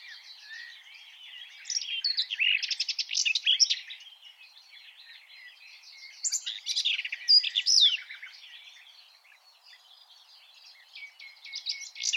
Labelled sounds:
Common Whitethroat (Curruca communis)
- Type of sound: song